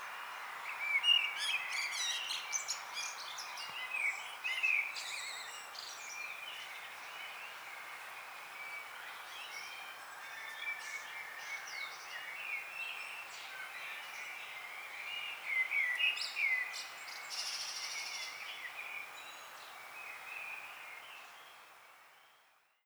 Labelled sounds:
Common Blackbird (Turdus merula)
- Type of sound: song